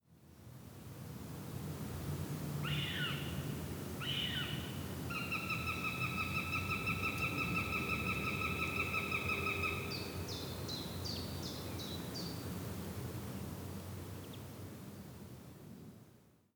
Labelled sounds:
Northern Goshawk (Accipiter gentilis)
- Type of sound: call, chattering call, wailing call
- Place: Naturpark Stromberg-Heuchelberg, Baden-Württemberg, Germany
- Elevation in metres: 400
- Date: 2020-03-27 15:35
- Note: Unattended recording from frequently used forest track in mixed forest. High-pass filter 75 Hz 48 dB, 400 Hz 6 dB, Volume +10 dB. Equipment: Sony PCM-D100. Extract from XC555698. Not exact location due to conservation. Under the wings of Northern Goshawk - Goshawk calls